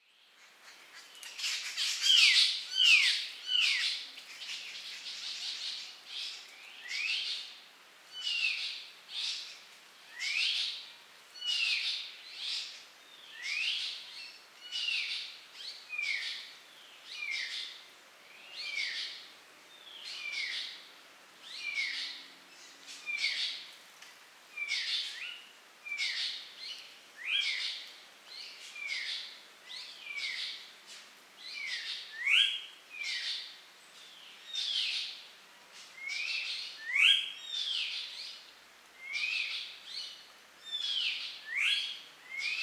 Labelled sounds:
Black-bellied Cuckooshrike (Edolisoma montanum)
- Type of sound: song
- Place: near Kumul Lodge, Enga province, Papua New Guinea
- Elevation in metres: 2400
- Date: 2012-07-24 08:00
- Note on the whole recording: Small flock of birds calling. Not sure about call towards end of recording